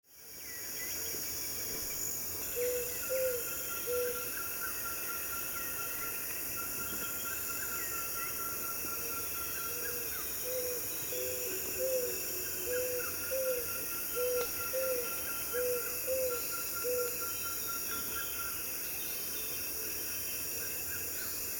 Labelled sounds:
Narina Trogon (Apaloderma narina)
- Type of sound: song
- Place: Atewa Range, Ghana
- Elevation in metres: 800
- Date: 2017-11-12 07:57